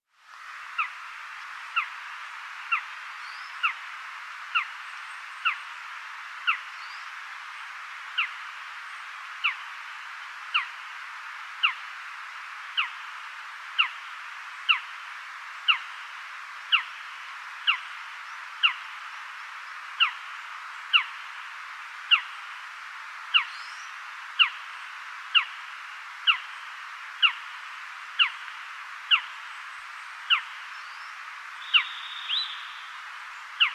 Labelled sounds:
Junin Tapaculo (Scytalopus gettyae)
- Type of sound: song
- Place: Apaya-Andamarca road, Junín, Peru
- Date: 2008-08-06 16:15
- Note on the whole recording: ID certainty 100%. (Archiv. tape 538 side A track 87 seq. A)